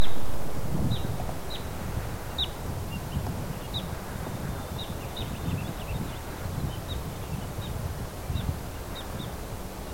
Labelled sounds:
Red Crossbill (Loxia curvirostra)
- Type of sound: flight call
- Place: Throop Peak Trail, Angeles National Forest, Los Angeles County, California, United States
- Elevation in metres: 2600
- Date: 2015-04-24 12:07
- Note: Seen only as the birds were flying away. Recorded in an area with open forest characterized by Jeffrey Pine, white fir, sugar pine, lodgepole pine, and montane chaparral. Equipment: Olympus LS-10 with a Sennheiser MKE-400 microphone. Modifications to the file: cropped and amplified by 10 dB